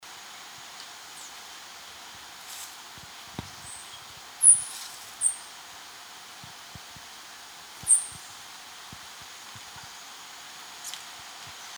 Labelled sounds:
Blue Dacnis (Dacnis cayana)
- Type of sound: call
- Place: Estrada do Neri, Parque Nacional do Viruá, Caracaraí, Roraima, Brazil
- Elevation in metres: 70
- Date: 2011-01-26 07:00